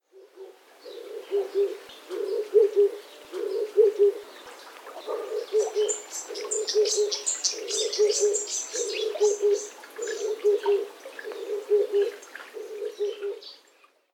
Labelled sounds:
Red-eyed Dove (Streptopelia semitorquata)
- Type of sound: call
- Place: City of Matlosana (near Klerksdorp), Southern DC, North West, South Africa
- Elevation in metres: 1300
- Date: 2020-02-22 07:00
- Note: Suburban Garden